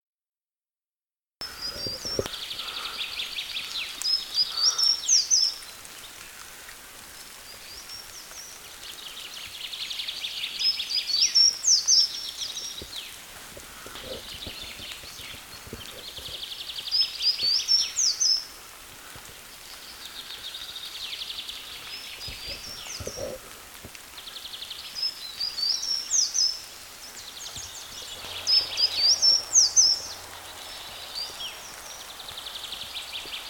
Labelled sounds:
Short-toed Treecreeper (Certhia brachydactyla)
- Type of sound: song
- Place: Troodos, Cyprus
- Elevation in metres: 1700
- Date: 2021-03-12 08:30